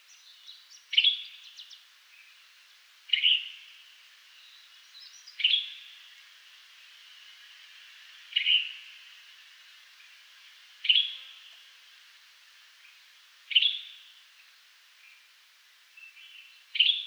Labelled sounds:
Western Tanager (Piranga ludoviciana)